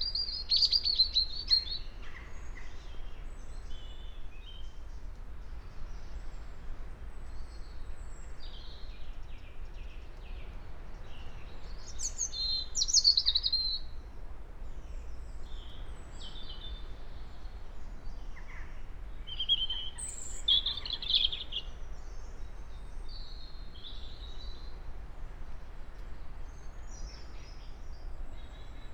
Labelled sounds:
European Robin (Erithacus rubecula)
- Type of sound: song